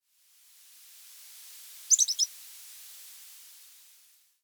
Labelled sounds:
Plain-mantled Tit-Spinetail (Leptasthenura aegithaloides)
- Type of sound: call
- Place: Reserva Rio Blanco, Chile
- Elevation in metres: 2400
- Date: 2022-01-08 06:30